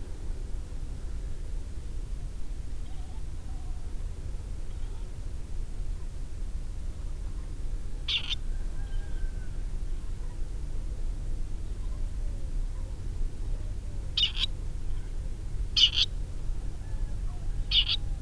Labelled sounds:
Grey Partridge (Perdix perdix)